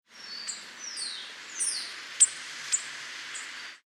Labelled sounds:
Yellow-thighed Brushfinch (Atlapetes tibialis)
- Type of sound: call
- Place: Mirador de Quetzales, km70 Cerro de la Muerte, San José, Costa Rica
- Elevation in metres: 2750
- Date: 2010-03-17 17:30